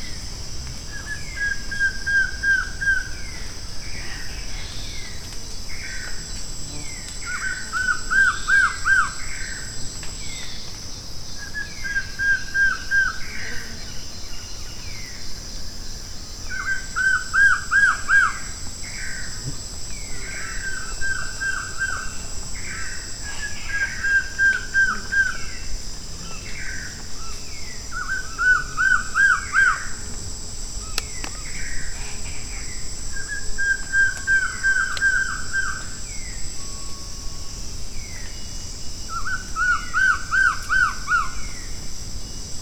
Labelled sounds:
Collared Trogon (Trogon collaris)
- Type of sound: song